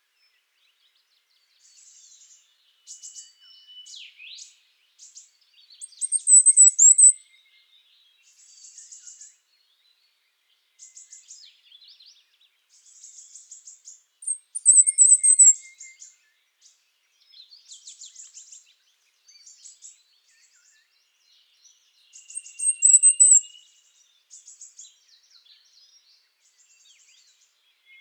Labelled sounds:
Chestnut-crowned Warbler (Phylloscopus castaniceps)
- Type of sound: song